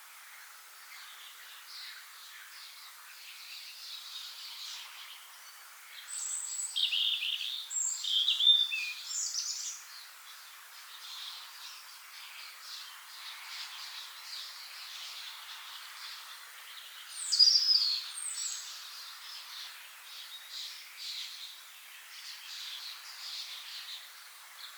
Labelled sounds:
European Robin (Erithacus rubecula)
- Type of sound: song